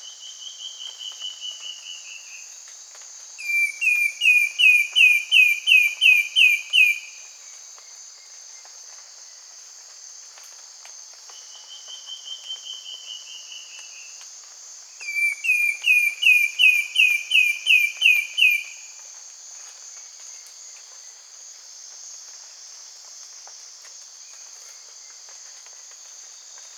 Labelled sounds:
Sooty Antbird (Percnostola fortis)
- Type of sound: song